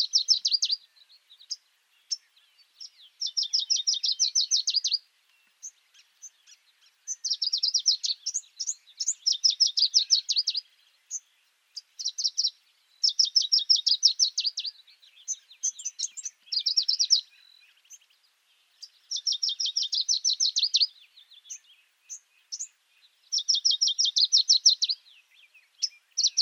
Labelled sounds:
Lucy's Warbler (Leiothlypis luciae)